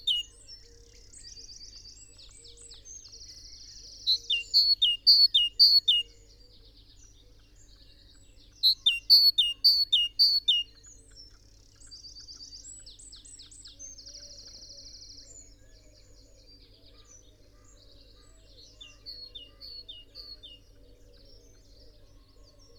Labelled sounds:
Great Tit (Parus major)
- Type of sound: song